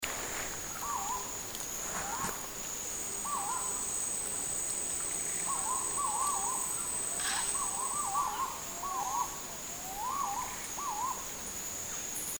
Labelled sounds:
Purple-throated Fruitcrow (Querula purpurata)
- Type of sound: song
- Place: Sendero a la Vereda El Caraño - Piamonte, Cauca, Colombia
- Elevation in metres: 260
- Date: 2021-08-23 07:00